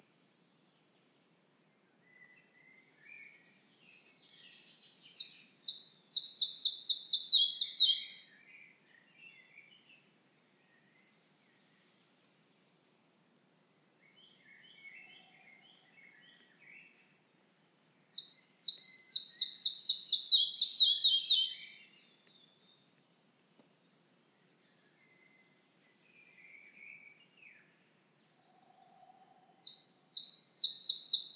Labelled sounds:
Red-breasted Flycatcher (Ficedula parva)
- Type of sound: song
- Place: Oder-Spree (near Grunow-Dammendorf), Brandenburg, Germany
- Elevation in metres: 90
- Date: 2021-06-01 06:37